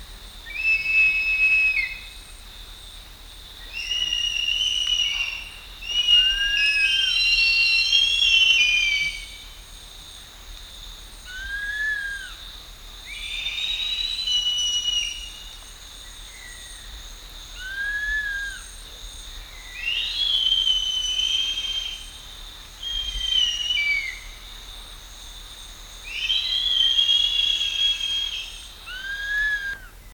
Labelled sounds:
Great Black Hawk (Buteogallus urubitinga)
- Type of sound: call